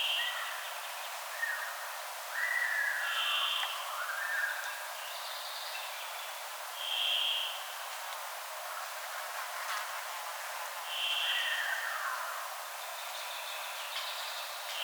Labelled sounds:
Brambling (Fringilla montifringilla)
- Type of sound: call